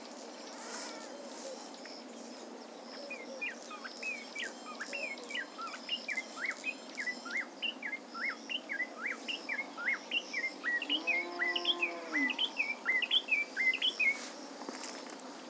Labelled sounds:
White-browed Robin-Chat (Cossypha heuglini)